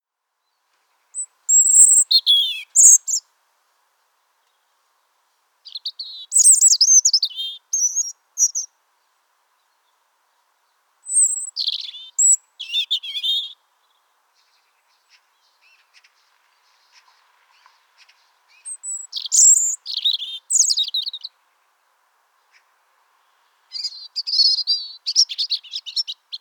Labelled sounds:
European Robin (Erithacus rubecula)
- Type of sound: song
- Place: Staupshaugen, Levanger, Nord-Trøndelag, Norway
- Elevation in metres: 20
- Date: 2016-04-04 18:30